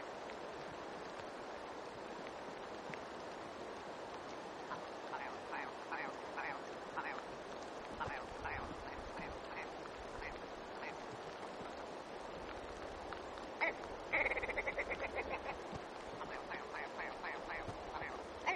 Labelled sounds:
Willow Ptarmigan (Lagopus lagopus)
- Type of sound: call